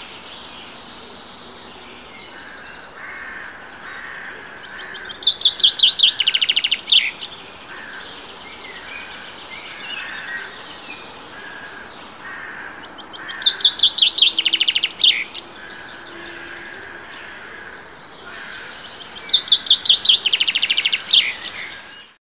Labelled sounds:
Common Chaffinch (Fringilla coelebs)
- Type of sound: song